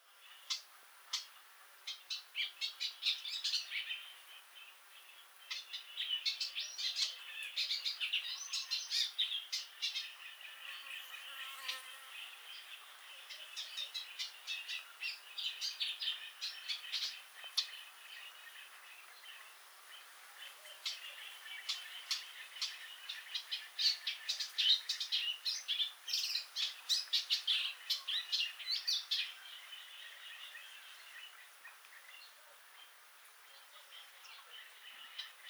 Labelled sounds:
Western Olivaceous Warbler (Iduna opaca)
- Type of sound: song
- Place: Simal, Fatick, Senegal
- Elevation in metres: 10
- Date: 2018-12-20 08:30